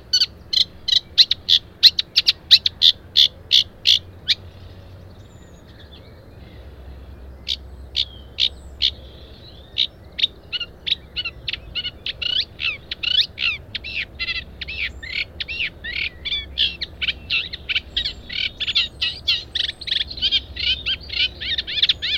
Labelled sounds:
Eurasian Reed Warbler (Acrocephalus scirpaceus)
- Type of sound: song